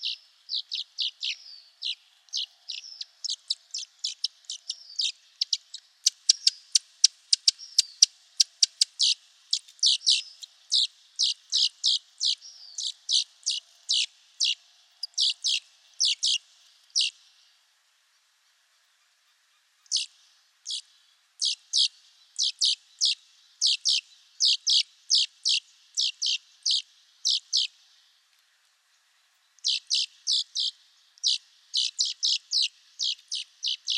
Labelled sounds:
Verdin (Auriparus flaviceps)